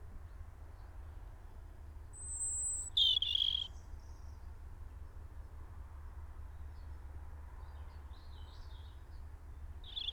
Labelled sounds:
European Robin (Erithacus rubecula)
- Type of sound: song
- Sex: male
- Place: Ryedale District (near West Lutton), North Yorkshire, England, United Kingdom
- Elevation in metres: 100
- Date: 2015-02-10 07:42
- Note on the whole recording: Robin song ... not filtered ... parabolic